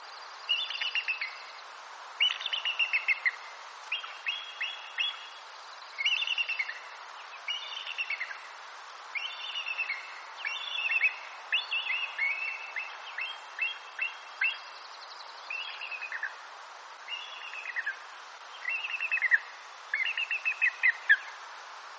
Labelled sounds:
Bald Eagle (Haliaeetus leucocephalus)
- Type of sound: call